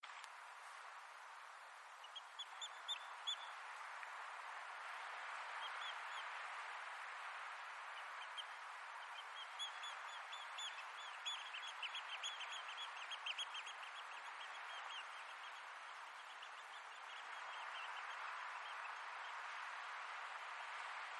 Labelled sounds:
Eurasian Oystercatcher (Haematopus ostralegus)
- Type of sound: flight call
- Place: Virar, Thane, Maharashtra, India
- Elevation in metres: 10
- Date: 2015-09-12 10:00